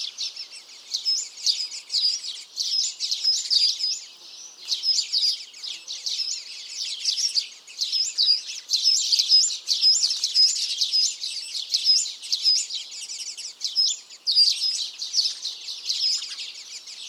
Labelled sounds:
Spanish Sparrow (Passer hispaniolensis)